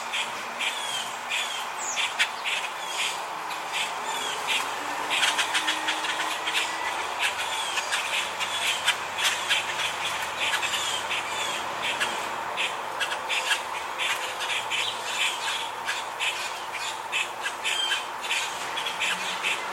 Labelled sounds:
Common Grackle (Quiscalus quiscula)
- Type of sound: flight call